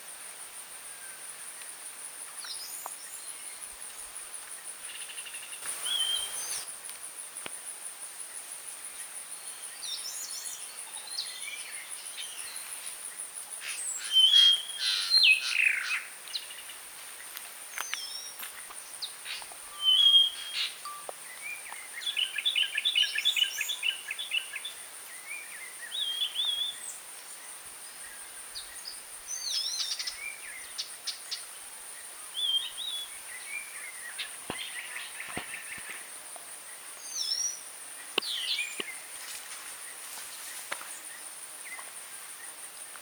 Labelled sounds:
White-crowned Robin-Chat (Cossypha albicapillus)
- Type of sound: song